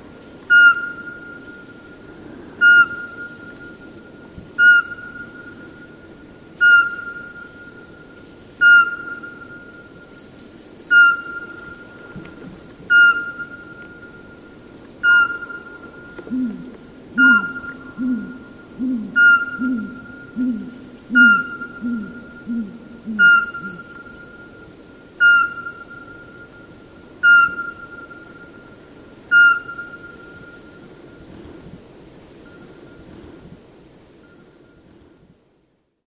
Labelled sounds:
Eurasian Pygmy Owl (Glaucidium passerinum)
- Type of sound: song